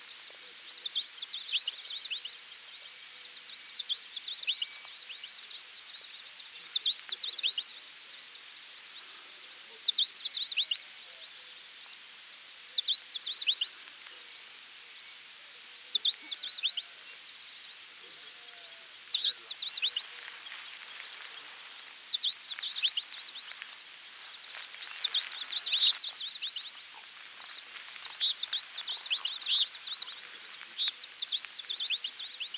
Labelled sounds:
Black-crowned Sparrow-Lark (Eremopterix nigriceps)
- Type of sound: song
- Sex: male
- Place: Oued Jenna, Western Sahara, Morocco
- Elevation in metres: 280
- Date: 2016-03-05 11:00
- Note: at the end of the recording 3-4 times short and hard a female voice